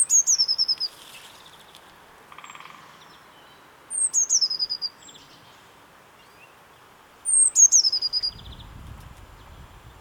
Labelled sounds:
Eurasian Blue Tit (Cyanistes caeruleus)
- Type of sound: Song